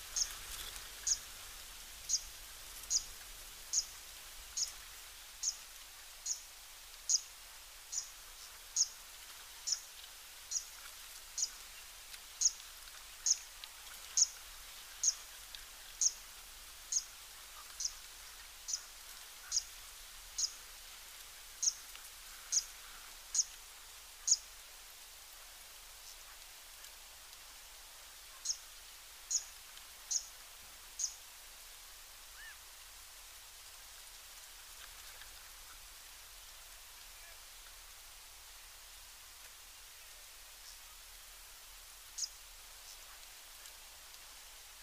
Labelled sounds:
Zitting Cisticola (Cisticola juncidis)
- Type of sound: song